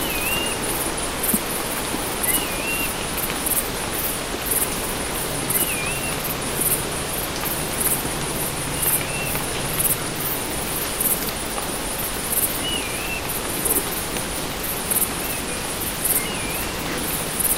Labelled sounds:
Grey Plover (Pluvialis squatarola)
- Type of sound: flight call
- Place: Möja, Värmdö, Stockholms län, Sweden
- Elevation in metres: 20
- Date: 2020-09-15 22:26